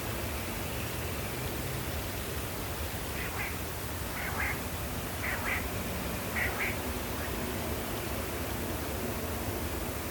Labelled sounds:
Common Quail (Coturnix coturnix)
- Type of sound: nocturnal flight call
- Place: Kekerdom, Ubbergen, Gelderland, Netherlands
- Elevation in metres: 10
- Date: 2020-06-01 01:52
- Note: Noc. flight call (Wehweh)